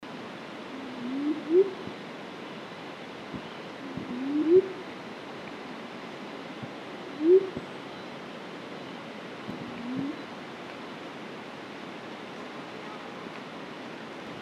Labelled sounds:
Red-eared Fruit Dove (Ptilinopus fischeri)
- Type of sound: song
- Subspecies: centralis
- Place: Wolo, Kolaka Regency, South East Sulawesi, Indonesia
- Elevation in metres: 2100
- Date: 2018-09-19 12:05